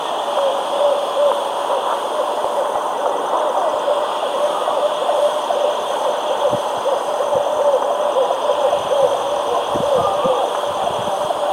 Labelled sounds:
White-crowned Hornbill (Berenicornis comatus)
- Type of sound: call
- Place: Borneo Highlands, Sarawak, Malaysia
- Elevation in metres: 800
- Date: 2018-07-10 17:40
- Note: Heavily amplified